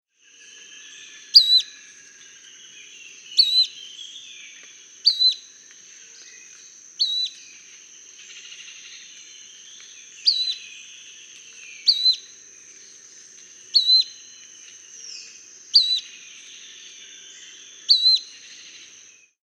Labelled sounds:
Yellow-bellied Flycatcher (Empidonax flaviventris)
- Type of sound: call
- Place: Carara NP area, Puntarenas, Costa Rica
- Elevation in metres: 10
- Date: 2010-03-23 06:45